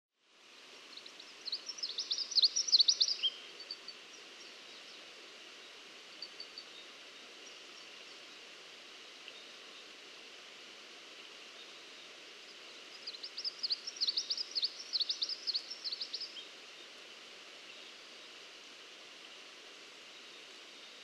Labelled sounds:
Victorin's Warbler (Cryptillas victorini)
- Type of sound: song
- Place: Harold Porter Botanical garden, Betty's Bay, Western Cape, South Africa
- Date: 2017-09-26 09:30